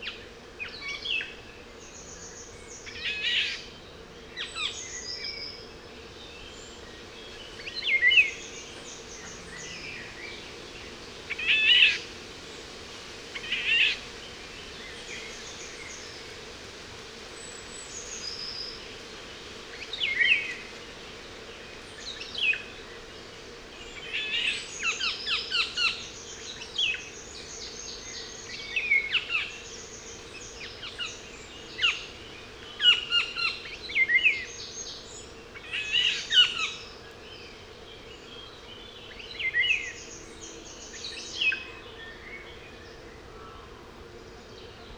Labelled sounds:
Eurasian Golden Oriole (Oriolus oriolus)